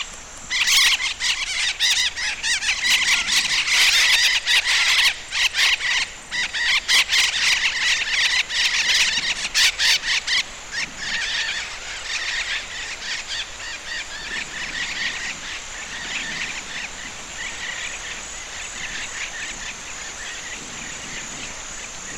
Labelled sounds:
Red-shouldered Macaw (Diopsittaca nobilis)
- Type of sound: call
- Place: Gran Sabana southern side, Bolivar 800 -, Venezuela
- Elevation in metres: 1000
- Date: 2002-07-27 17:00